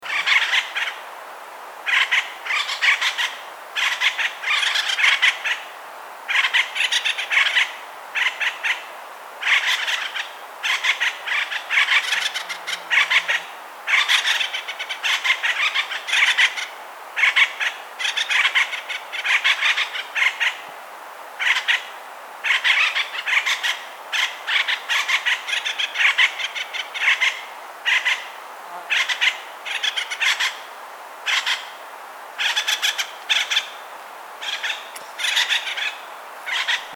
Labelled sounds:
Acorn Woodpecker (Melanerpes formicivorus)
- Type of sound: call
- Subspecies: striatipectus
- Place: Savegre Mountain Lodge, Savegre Valley, San José, Costa Rica
- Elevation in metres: 2500
- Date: 2016-12-15 11:43